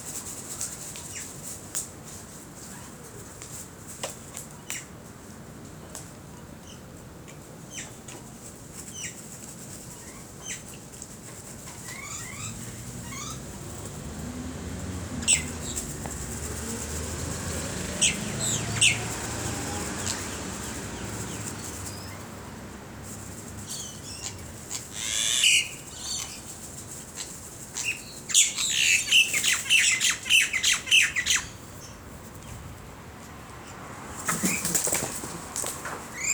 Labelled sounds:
Common Myna (Acridotheres tristis)
- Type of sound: song